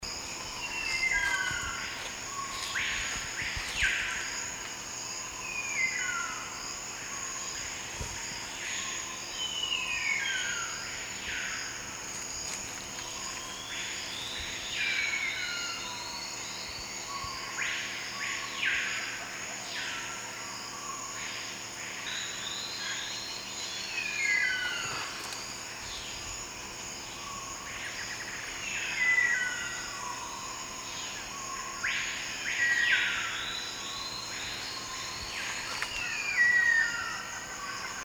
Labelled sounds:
Harpy Eagle (Harpia harpyja)
- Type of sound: call
- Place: Caxiuanã Scientific Station, Brazil
- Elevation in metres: 70
- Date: 2009-07-26 07:00